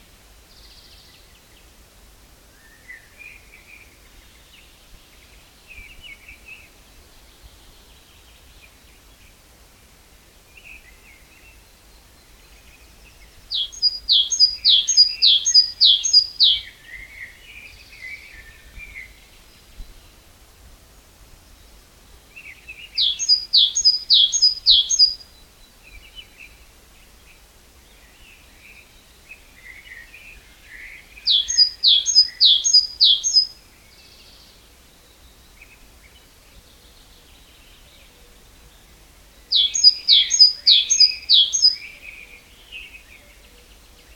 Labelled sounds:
Great Tit (Parus major)
- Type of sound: song